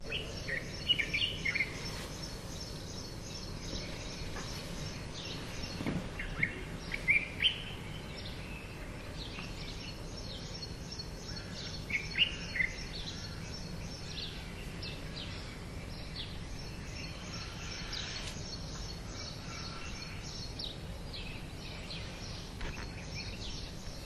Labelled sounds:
White-spectacled Bulbul (Pycnonotus xanthopygos)
- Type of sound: song
- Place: Herzliya Pituach, Israel
- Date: 2011-04-17 7:45